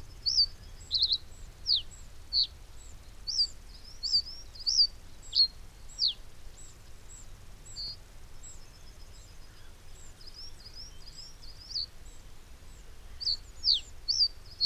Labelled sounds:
Common Reed Bunting (Emberiza schoeniclus)
- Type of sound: song